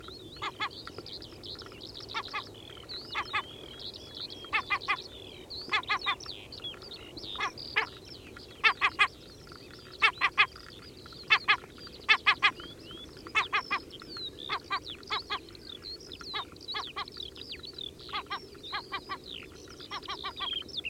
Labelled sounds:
Lesser Black-backed Gull (Larus fuscus)
- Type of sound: flight call
- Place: Roz-sur-Couesnon, Ille-et-Vilaine, Bretagne, France
- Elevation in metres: 0
- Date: 2022-03-01 17:30